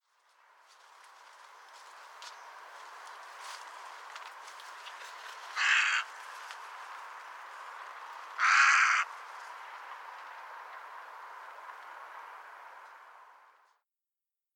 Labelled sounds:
Little Egret (Egretta garzetta)
- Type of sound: alarm call, call, flight call
- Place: Dublin, Dublin City, County Dublin, Ireland
- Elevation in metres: 0
- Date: 2020-12-30 09:30
- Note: Recorded at North Bull Island